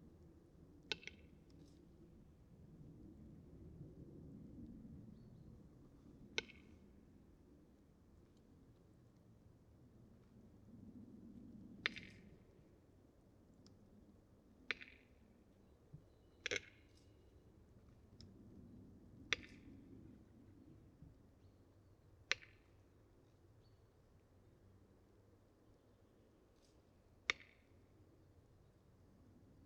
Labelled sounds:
Western Capercaillie (Tetrao urogallus)
- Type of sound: song